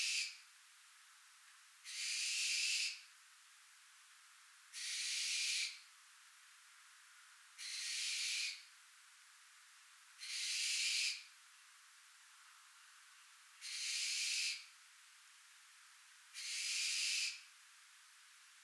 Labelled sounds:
Western Barn Owl (Tyto alba)